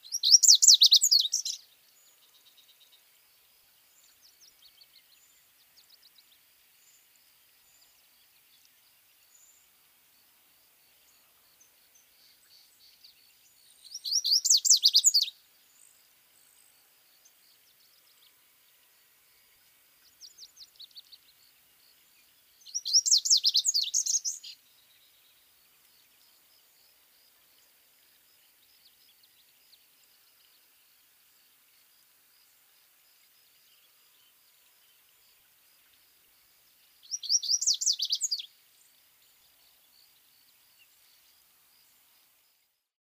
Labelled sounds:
Lazuli Bunting (Passerina amoena)
- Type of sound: song